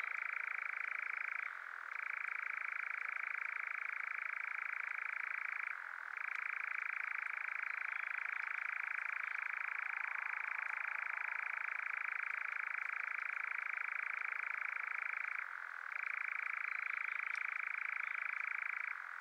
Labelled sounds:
European Nightjar (Caprimulgus europaeus)
- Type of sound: song